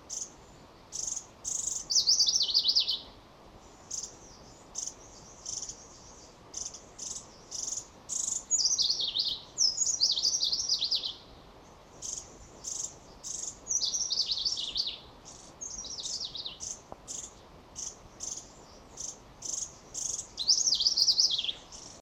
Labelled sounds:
Slaty-bellied Tesia (Tesia olivea)
- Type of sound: song